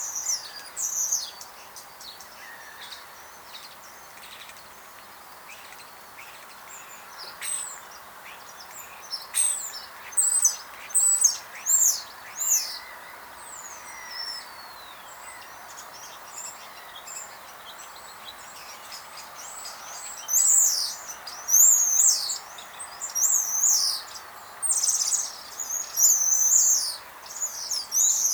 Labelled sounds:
Common Starling (Sturnus vulgaris)